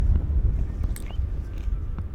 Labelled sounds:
American Golden Plover (Pluvialis dominica)
- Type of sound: flight call
- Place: Sandy Hook, Monmouth Co., NJ, United States
- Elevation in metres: 0
- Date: 2022-09-30 08:00